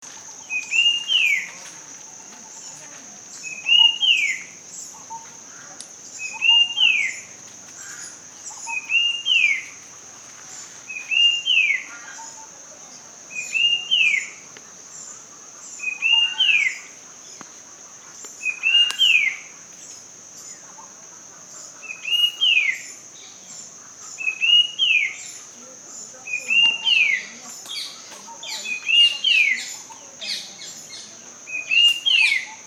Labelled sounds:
Brown-capped Babbler (Pellorneum fuscocapillus)
- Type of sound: call
- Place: Palugaswewa, Anuradhapura, North Central Province, Sri Lanka
- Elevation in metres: 170
- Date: 2021-01-22 15:30
- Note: At the entrance of "Galkadawala Forest Lodge". Common resident and call can be heard almost every day during early morning and evening